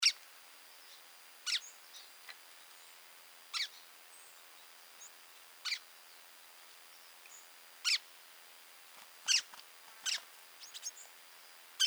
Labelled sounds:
Canyon Towhee (Melozone fusca)
- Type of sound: call
- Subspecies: mesoleuca
- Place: San Bernardino National Wildlife Refuge, Cochise County, Arizona, United States
- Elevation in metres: 1100
- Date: 2010-10-15 08:23